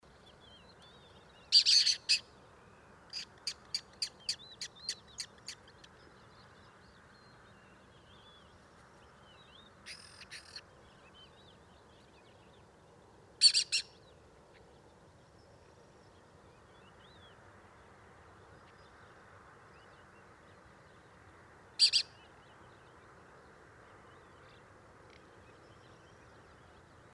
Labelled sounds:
Lesser Kestrel (Falco naumanni)
- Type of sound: call
- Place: Alfés, el Segrià, Catalunya, Spain
- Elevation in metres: 220
- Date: 2023-04-07 09:00